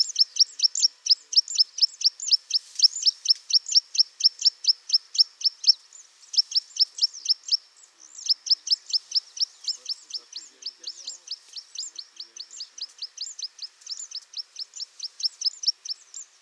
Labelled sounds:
Zitting Cisticola (Cisticola juncidis)
- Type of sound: alarm call, song
- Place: Arrondissement de Perpignan (near Salses-le-Château), Pyrénées-Orientales, Occitanie, France
- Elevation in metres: 0
- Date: 2022-05-12 09:32